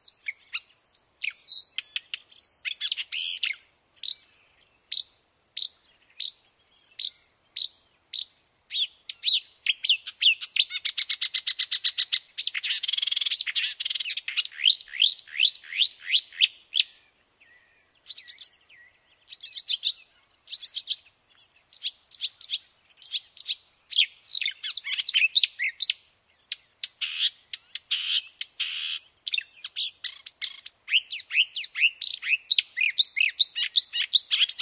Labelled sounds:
Marsh Warbler (Acrocephalus palustris)